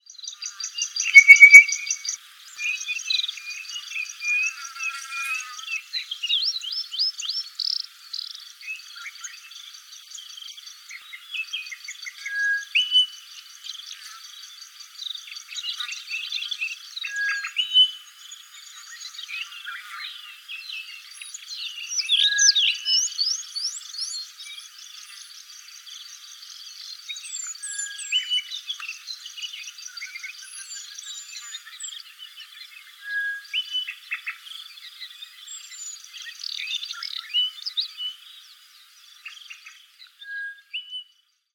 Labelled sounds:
Bokmakierie (Telophorus zeylonus)
- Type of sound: duet
- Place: City of Matlosana (near Klerksdorp), Southern DC, North West, South Africa
- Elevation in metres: 1400
- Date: 2021-01-16 08:00
- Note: Calling from rocky hillside